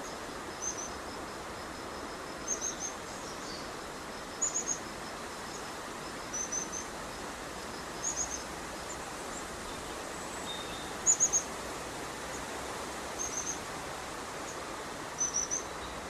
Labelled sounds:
European Crested Tit (Lophophanes cristatus)
- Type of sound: begging call